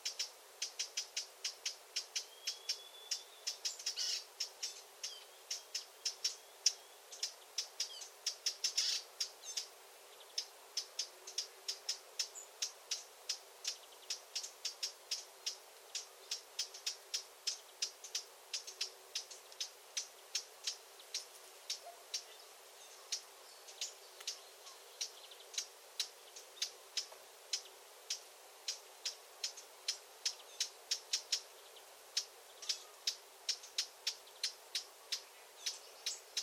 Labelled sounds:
Eurasian Blackcap (Sylvia atricapilla)
- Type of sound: call